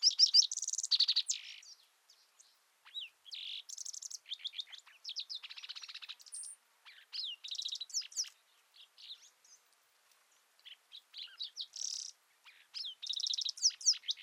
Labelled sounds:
Green-tailed Towhee (Pipilo chlorurus)
- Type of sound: song